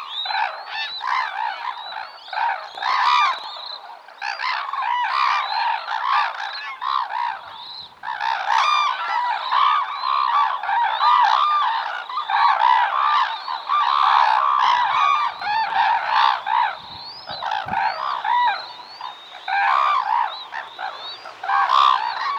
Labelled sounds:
Red-crowned Crane (Grus japonensis)